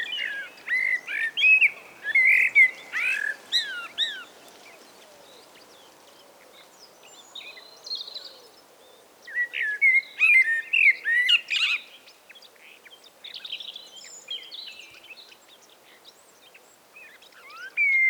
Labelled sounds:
Common Blackbird (Turdus merula)
- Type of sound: song